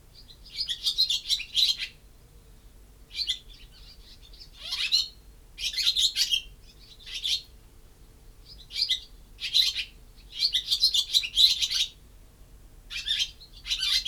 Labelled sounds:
Barn Swallow (Hirundo rustica)
- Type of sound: call